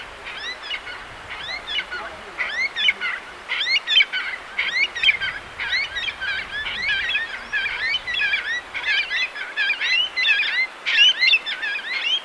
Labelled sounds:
Szechenyi's Monal-Partridge (Tetraophasis szechenyii)
- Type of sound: call